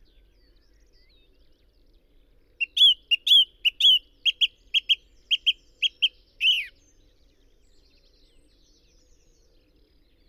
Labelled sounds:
Song Thrush (Turdus philomelos)
- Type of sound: song